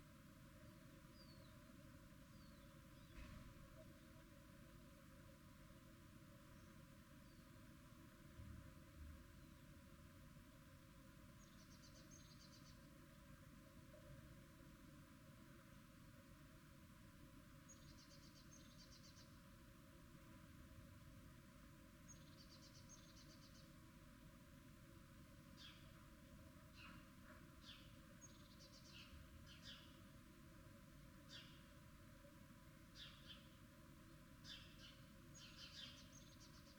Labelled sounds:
House Sparrow (Passer domesticus)